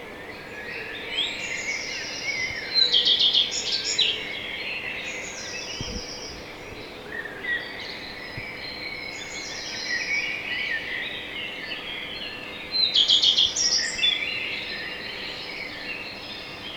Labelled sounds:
Common Redstart (Phoenicurus phoenicurus)